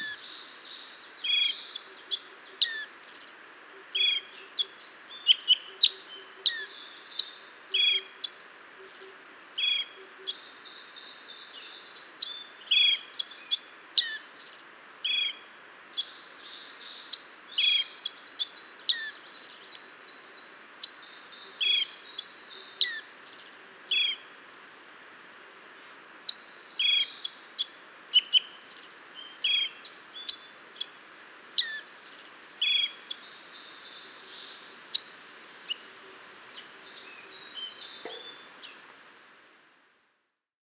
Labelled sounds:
Black-faced Bunting (Emberiza spodocephala)
- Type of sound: song